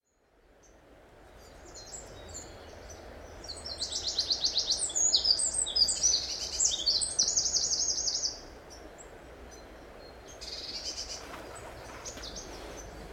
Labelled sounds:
Eurasian Wren (Troglodytes troglodytes)
- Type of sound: song
- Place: Jönköping, Jönköpings län, Sweden
- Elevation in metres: 220
- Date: 2014-03-05 09:00